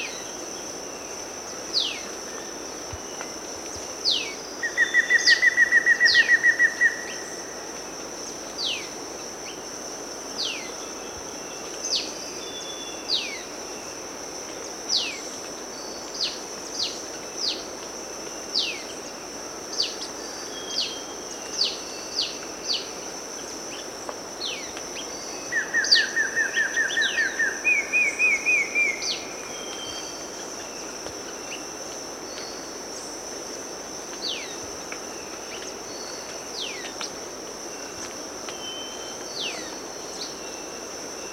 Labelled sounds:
Scarlet-rumped Cacique (Cacicus microrhynchus)
- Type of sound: song